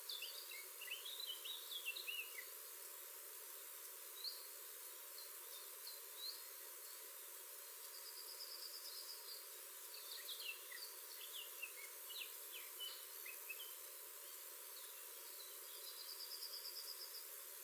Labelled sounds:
Eurasian Blackcap (Sylvia atricapilla)
- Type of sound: song